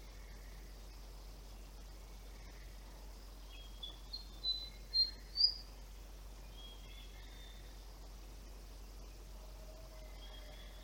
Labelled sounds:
White-throated Fantail (Rhipidura albicollis)